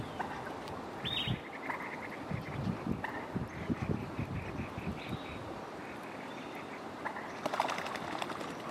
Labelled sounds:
Common Moorhen (Gallinula chloropus)
- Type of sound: call
- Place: Port Alfred, Western District, Eastern Cape, South Africa
- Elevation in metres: 10
- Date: 2017-06-25 11:30
- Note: Bird seen calling from a river on a cold winter's morning